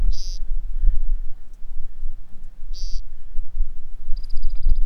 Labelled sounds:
American Woodcock (Scolopax minor)
- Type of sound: call
- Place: 4 (near Benton), Bossier Parish, Louisiana, United States
- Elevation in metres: 70
- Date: 2014-02-02 06:48
- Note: Same as XC216509 "roding" flight display, sound quickly ruined by wind. Four birds in immediate area, 6 total in field